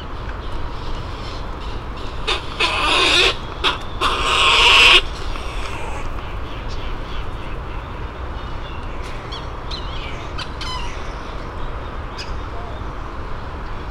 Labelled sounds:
Bonin Petrel (Pterodroma hypoleuca)